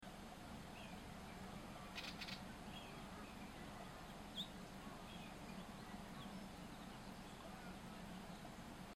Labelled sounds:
Black Kite (Milvus migrans)
- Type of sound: flight call
- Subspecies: affinis
- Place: Werribee Treatment Plant, Victoria, Australia
- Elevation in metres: 0
- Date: 2015-11-14 07:30
- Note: Two birds calling in flight near a road-killed rabbit